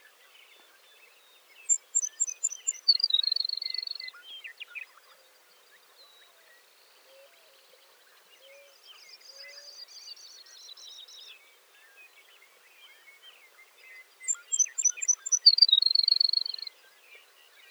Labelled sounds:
Baird's Sparrow (Centronyx bairdii)
- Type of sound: song